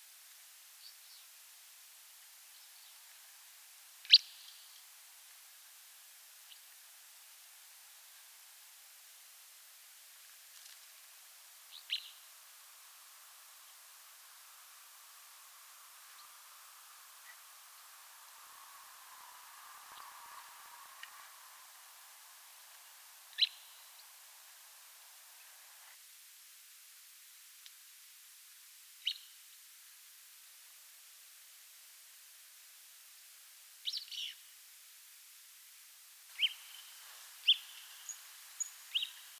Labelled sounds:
Willow Flycatcher (Empidonax traillii)